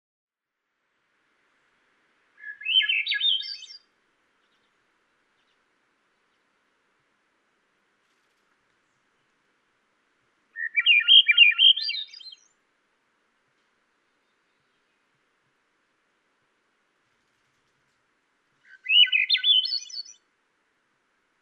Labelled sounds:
Swainson's Thrush (Catharus ustulatus)
- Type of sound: song
- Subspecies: incanus
- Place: Healy, Denali, Alaska, United States
- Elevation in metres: 420
- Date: 2016-06-07 07:00